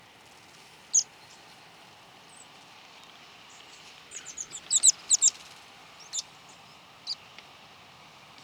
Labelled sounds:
Buff-bellied Pipit (Anthus rubescens)
- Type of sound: flight call
- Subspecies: rubescens
- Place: Arrondissement de Quimper (near Île-de-Sein), Finistère, Bretagne, France
- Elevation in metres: 10
- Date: 2023-10-02 09:30